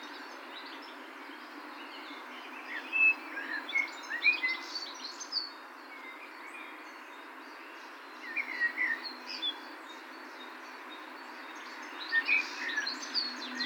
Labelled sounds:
Common Blackbird (Turdus merula)